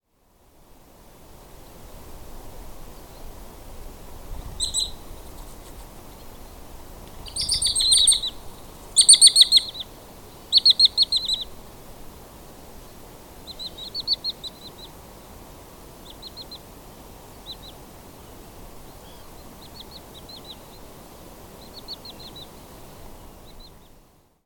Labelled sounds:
Wood Sandpiper (Tringa glareola)
- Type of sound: call
- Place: Robertsfors Ö, Robertsfors Municipality, Västerbottens län, Sweden
- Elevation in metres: 0
- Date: 2021-07-23 04:30